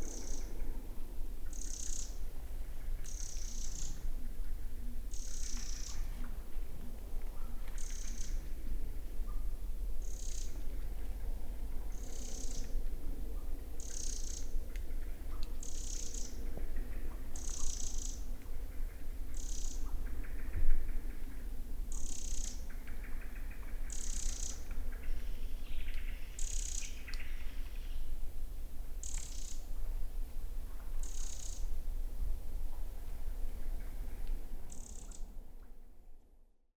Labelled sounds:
Eurasian Wren (Troglodytes troglodytes)